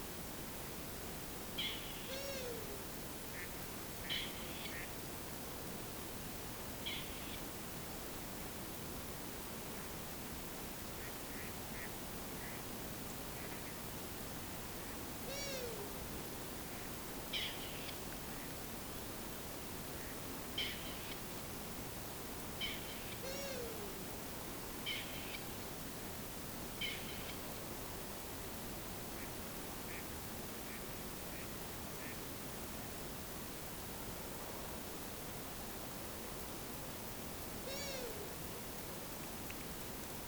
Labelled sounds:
Grey Partridge (Perdix perdix)